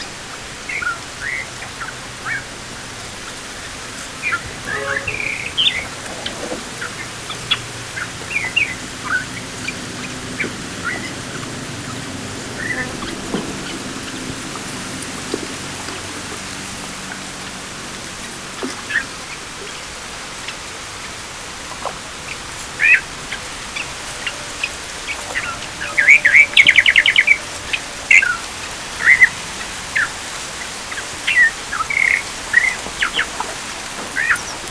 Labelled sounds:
Lesser Swamp Warbler (Acrocephalus gracilirostris)
- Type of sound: call
- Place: Kilombero river (sailing on the river), near Ifakara bridge, Ulanga, Morogoro Region, Tanzania
- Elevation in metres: 245
- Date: 2019-07-25 15:29